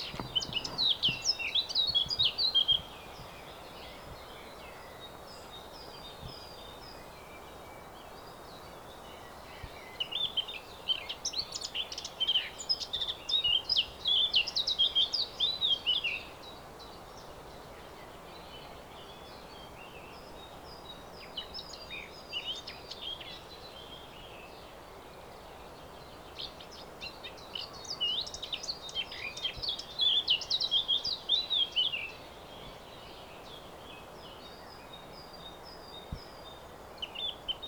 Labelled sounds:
Eurasian Blackcap (Sylvia atricapilla)
- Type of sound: song
- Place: Gedser, Kroghage, Denmark
- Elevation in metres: 1
- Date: 2014-04-27 05:12